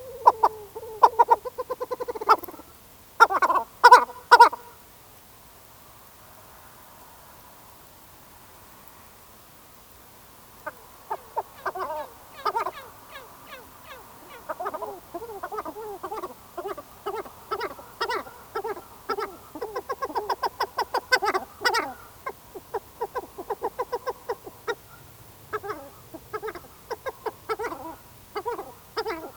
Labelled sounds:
Willow Ptarmigan (Lagopus lagopus)
- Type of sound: call